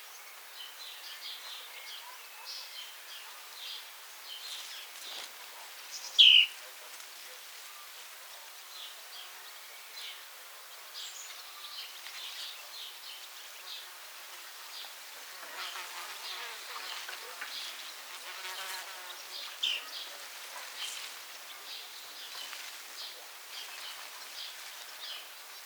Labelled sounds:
House Sparrow (Passer domesticus)
- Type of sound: call